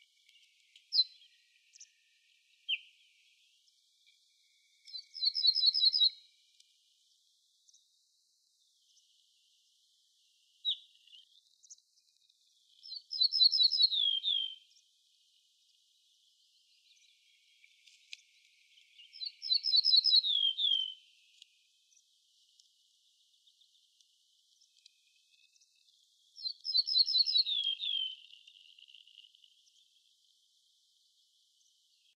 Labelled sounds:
Ortolan Bunting (Emberiza hortulana)